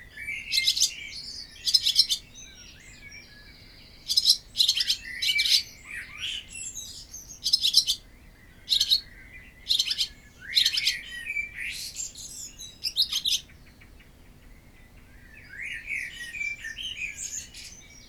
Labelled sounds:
Barn Swallow (Hirundo rustica)
- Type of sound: song